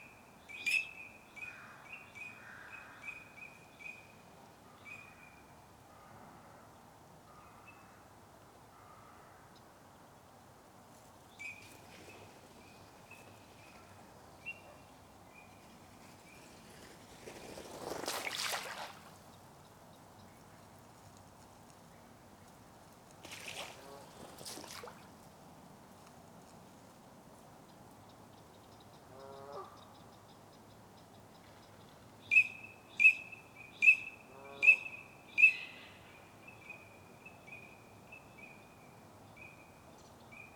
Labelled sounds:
Eurasian Teal (Anas crecca)
- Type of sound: call